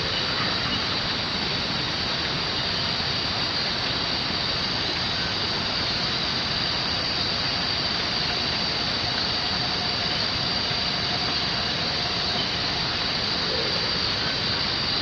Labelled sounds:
Foothill Screech Owl (Megascops roraimae)
- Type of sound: song